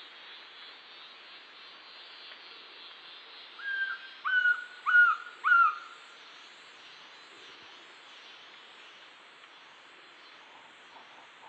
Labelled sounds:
Black-throated Trogon (Trogon rufus)
- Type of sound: song